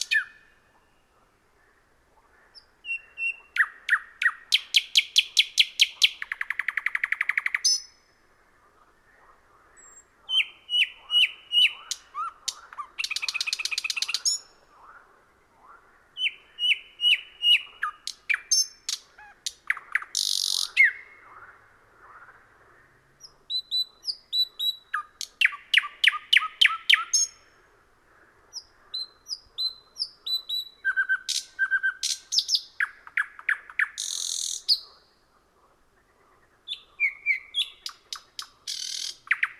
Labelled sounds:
Thrush Nightingale (Luscinia luscinia)
- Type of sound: song